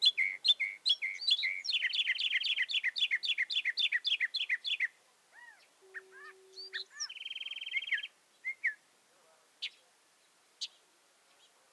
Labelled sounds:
Northern Mockingbird (Mimus polyglottos)
- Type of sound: song